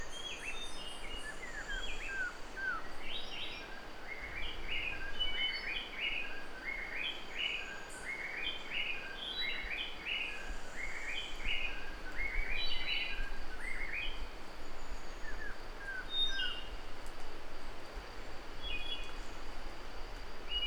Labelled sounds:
Collared Trogon (Trogon collaris)
- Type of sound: song
- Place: RNA Arrierito Antioqueño, Anorí, Antioquia, Colombia
- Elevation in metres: 1650
- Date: 2011-01-29 09:27